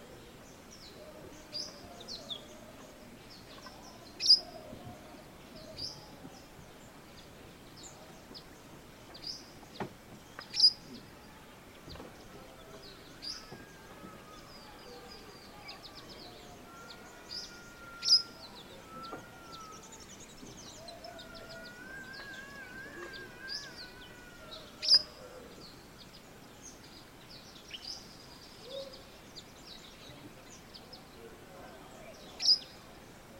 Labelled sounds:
Cape Wagtail (Motacilla capensis)
- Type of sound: call